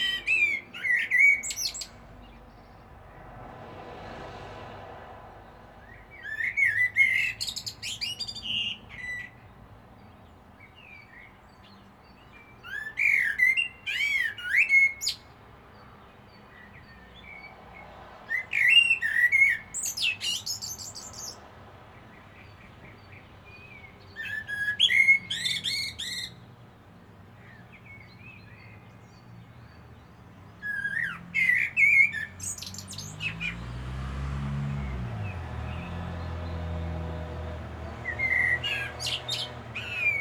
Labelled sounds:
Common Blackbird (Turdus merula)
- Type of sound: song